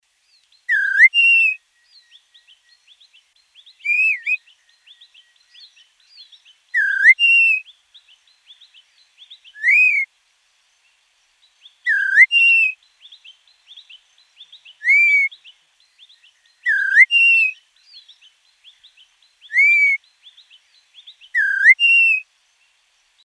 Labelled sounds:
White-chested Alethe (Chamaetylas fuelleborni)
- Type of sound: song
- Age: adult
- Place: Chelinda, Rumphi, Northern Region, Malawi
- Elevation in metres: 2300
- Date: 1986-11-25 08:00